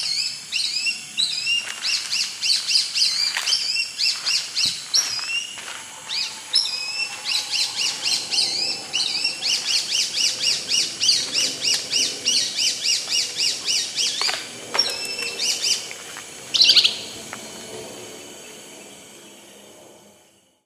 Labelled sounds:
Dusky Broadbill (Corydon sumatranus)
- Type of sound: song